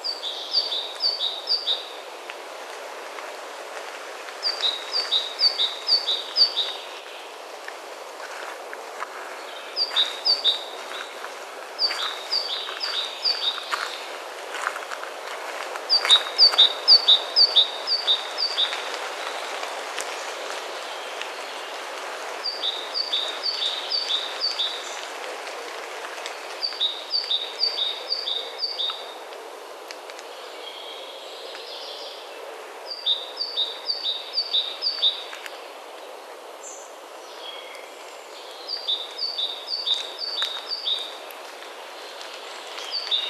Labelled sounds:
Great Tit (Parus major)
- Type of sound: song